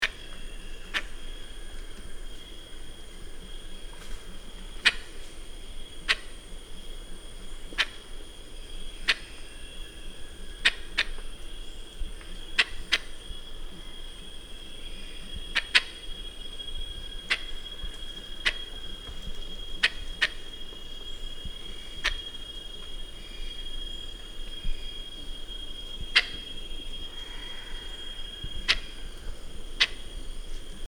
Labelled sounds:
Dark-winged Trumpeter (Psophia viridis)
- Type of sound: call
- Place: Cristalino Jungle Lodge, MT, Brazil
- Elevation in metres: 250
- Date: 2009-09-16 11:00
- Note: calls from a bird at an enormous antswarm